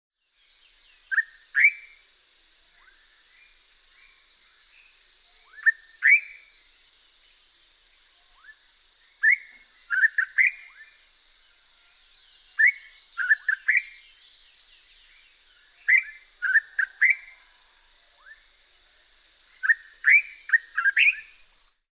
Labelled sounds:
Common Bulbul (Pycnonotus barbatus)
- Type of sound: song
- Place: Buhoma, Bwindi Impenetrable Forest, Uganda
- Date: 2022-06-26 06:00